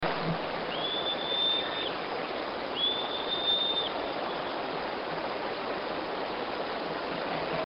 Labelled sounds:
Mantled Hawk (Pseudastur polionotus)
- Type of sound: song
- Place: Fazenda Cerro Azul, Rio Negrinho, Santa Catarina, Brazil
- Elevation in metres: 960
- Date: 2007-08-01